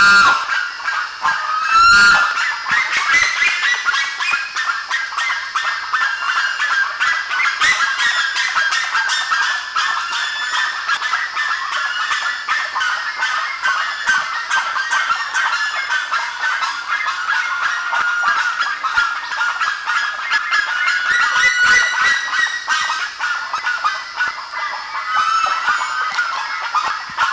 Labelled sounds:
Cauca Guan (Penelope perspicax)
- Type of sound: alarm call